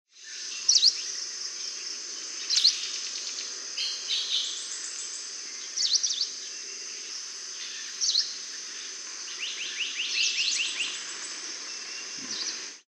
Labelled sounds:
Greenish Warbler (Phylloscopus trochiloides)
- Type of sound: call
- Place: Road to Chidya Tapu, South Andaman County, Andaman and Nicobar Islands, India
- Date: 2017-04-25 6:00